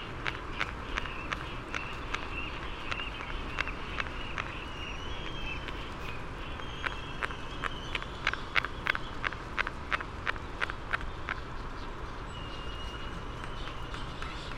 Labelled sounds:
White Tern (Gygis alba)
- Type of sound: call